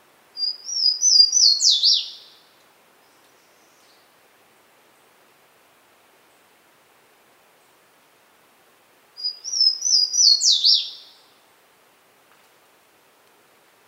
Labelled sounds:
Swainson's Warbler (Limnothlypis swainsonii)
- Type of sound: song